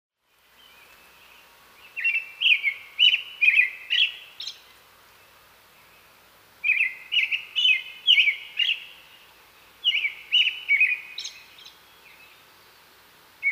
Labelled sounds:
American Robin (Turdus migratorius)
- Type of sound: dawn song
- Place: Jackson, Teton County, Wyoming, United States
- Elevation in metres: 1900
- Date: 2015-06-02 04:37
- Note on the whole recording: by motel well-lit parking lot before dawn